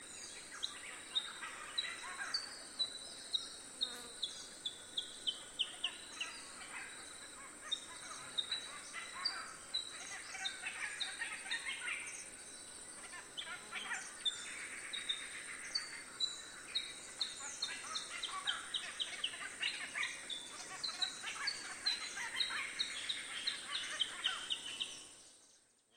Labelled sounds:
Olive Sunbird (Cyanomitra olivacea)
- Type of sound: song
- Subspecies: cephaelis
- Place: Nyonié, Estuaire, Gabon
- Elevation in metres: 50
- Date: 2019-08-30 07:30
- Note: In rather dense secondary forest